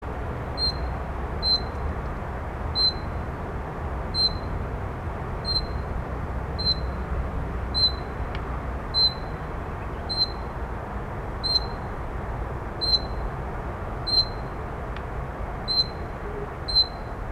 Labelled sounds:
Thrush Nightingale (Luscinia luscinia)
- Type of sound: alarm call
- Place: Botanicheskiy sad (near Cheboksary), Gorod Cheboksary, Chuvashia Republic, Russian Federation
- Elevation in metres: 180
- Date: 2019-06-25 16:30